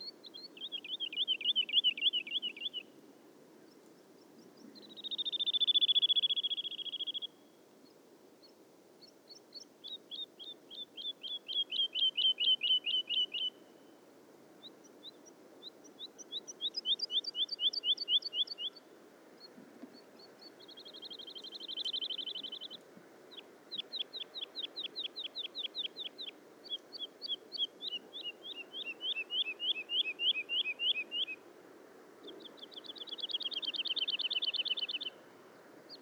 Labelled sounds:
Woodlark (Lullula arborea)
- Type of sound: song